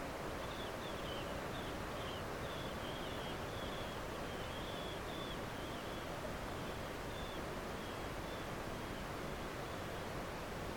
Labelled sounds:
Dunlin (Calidris alpina)
- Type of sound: nocturnal flight call
- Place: Humberston, North East Lincolnshire, England, United Kingdom
- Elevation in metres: 0
- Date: 2023-10-25 02:00